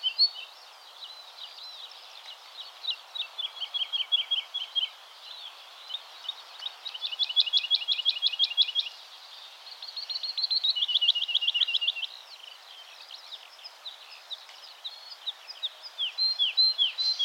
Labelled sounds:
Woodlark (Lullula arborea)
- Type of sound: song